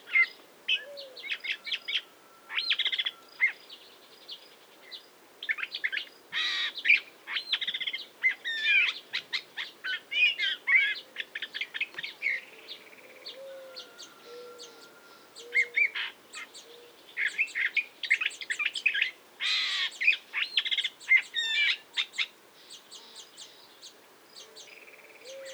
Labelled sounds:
Crissal Thrasher (Toxostoma crissale)
- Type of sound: song